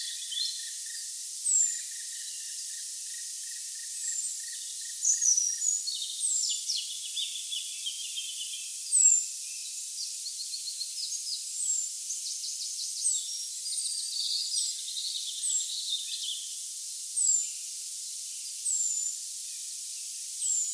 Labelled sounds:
European Robin (Erithacus rubecula)
- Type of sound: alarm call